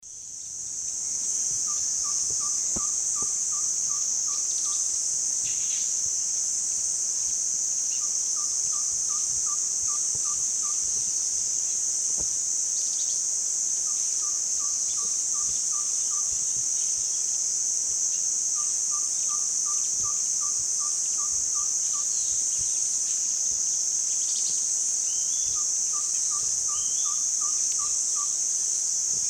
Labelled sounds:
Grey-faced Tit-Babbler (Mixornis kelleyi)
- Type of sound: song
- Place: Cát Tiên National Park, Tân Phú, Dong Nai, Vietnam
- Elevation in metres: 140
- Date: 2013-02-10 00:00